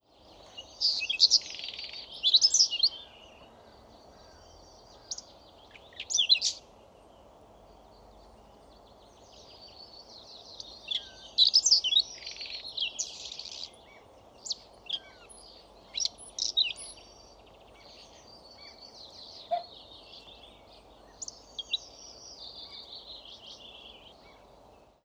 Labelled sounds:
Whinchat (Saxicola rubetra)
- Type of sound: song
- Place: Stöcke, Umeå, Västerbottens län, Sweden
- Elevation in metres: 40
- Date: 2019-05-17 09:00